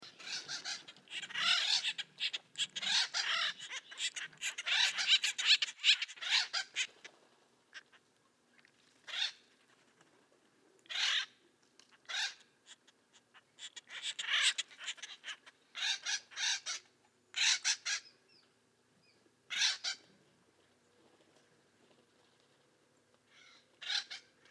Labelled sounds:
Acorn Woodpecker (Melanerpes formicivorus)
- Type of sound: call
- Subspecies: formicivorus
- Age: adult
- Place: Portal, Arizona, United States
- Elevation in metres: 1400
- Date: 2020-11-26 09:22
- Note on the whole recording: energetic interaction of five or six birds in a large cottonwood; interval shortened at 0:29 for quieter calls; after 2:15 in flight; interval shortened at 2:20, more quiet call series; (M. f. aculeata of Phillips et al.)